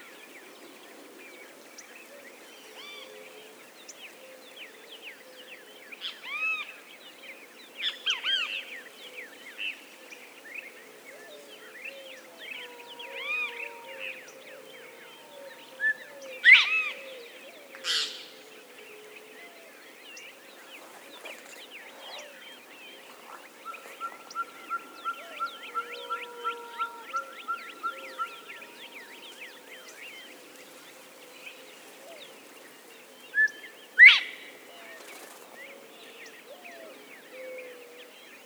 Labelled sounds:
Northern Bobwhite (Colinus virginianus)
- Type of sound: song